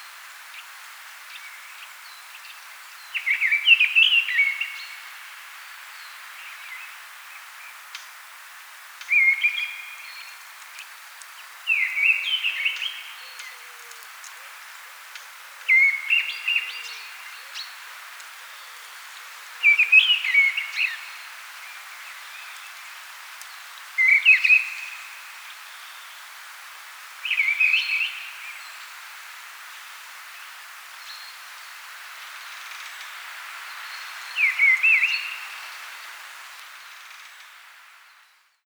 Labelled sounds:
Mistle Thrush (Turdus viscivorus)
- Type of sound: song